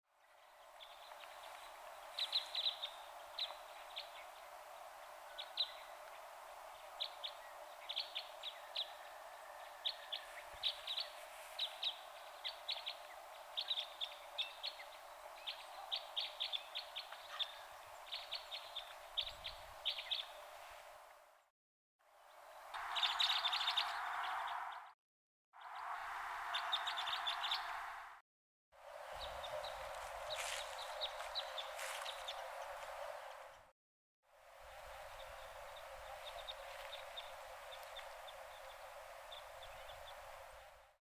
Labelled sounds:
Red Crossbill (Loxia curvirostra)
- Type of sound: call, flight call
- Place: Gmina Lipowiec Kościelny, Mława County, Masovian Voivodeship, Poland
- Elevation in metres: 160
- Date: 2014-01-16 10:00